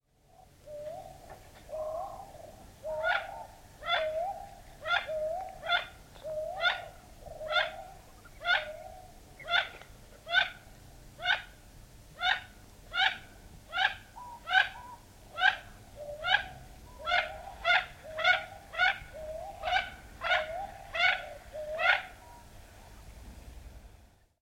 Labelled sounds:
Mandarin Duck (Aix galericulata)
- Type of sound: call
- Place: Muraviovka Park, Russian Federation
- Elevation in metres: 120
- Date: 2016-05-08 20:37
- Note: bird in aviary; background playback of Brown Hawk-Owl